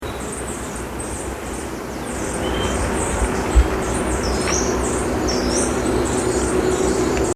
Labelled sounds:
Minute Hermit (Phaethornis idaliae)
- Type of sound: flight callsl
- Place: Santa Cruz - ES, Brazil
- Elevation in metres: 0
- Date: 2007-04-07 09:13